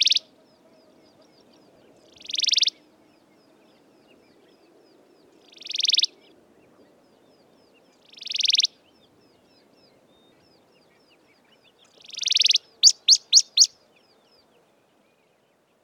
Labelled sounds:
Grey-backed Cisticola (Cisticola subruficapilla)
- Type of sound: call